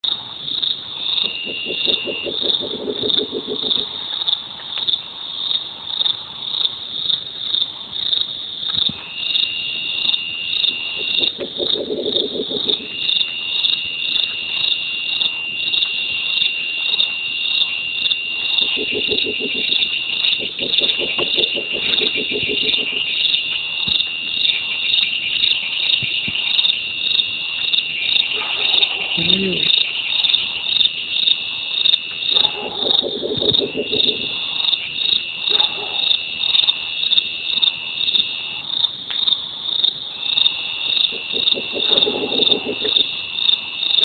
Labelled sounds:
Spectacled Owl (Pulsatrix perspicillata)
- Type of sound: song
- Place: Embalse Cumaripa, Bruzual, Yaracuy, Venezuela
- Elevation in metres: 220
- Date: 2019-07-13 20:00
- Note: Pareja, playback. Época lluviosa, arboles dispersos